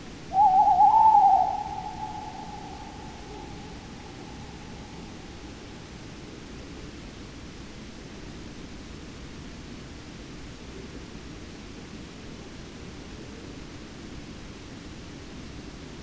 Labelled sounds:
Tawny Owl (Strix aluco)
- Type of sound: song